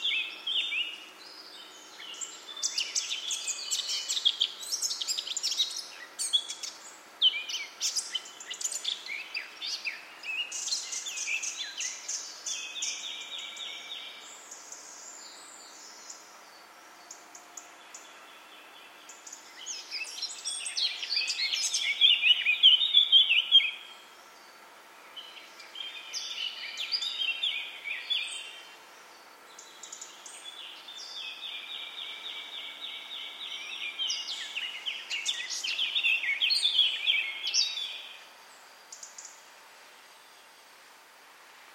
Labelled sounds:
Eurasian Blackcap (Sylvia atricapilla)